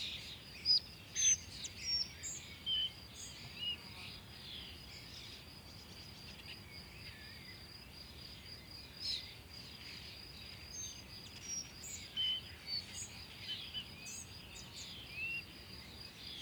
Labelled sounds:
Collared Flycatcher (Ficedula albicollis)